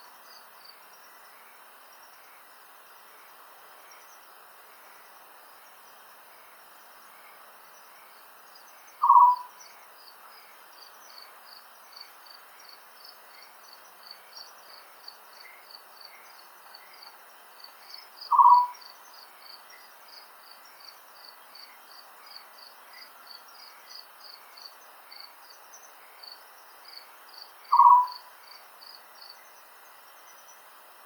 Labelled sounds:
African Scops Owl (Otus senegalensis)
- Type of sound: song